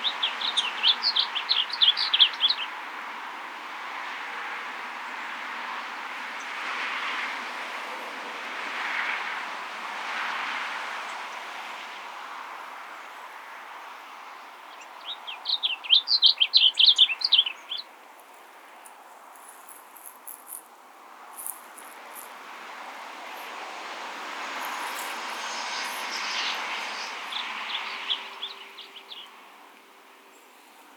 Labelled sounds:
Blue Grosbeak (Passerina caerulea)